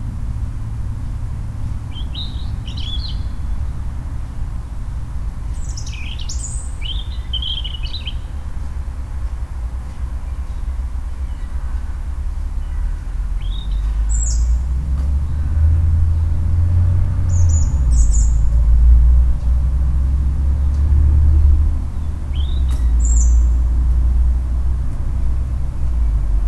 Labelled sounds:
European Robin (Erithacus rubecula)
- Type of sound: song